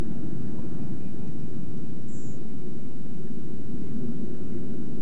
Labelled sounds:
Redwing (Turdus iliacus)
- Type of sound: nocturnal flight call
- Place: Tacumshane, Wexford, County Wexford, Ireland
- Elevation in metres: 0
- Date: 2022-03-17 00:00